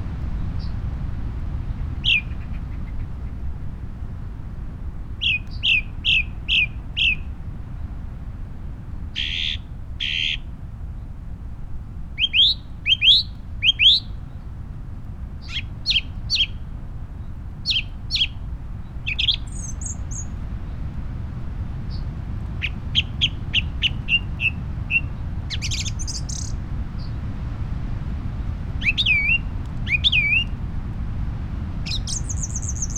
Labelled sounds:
Song Thrush (Turdus philomelos)
- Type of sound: song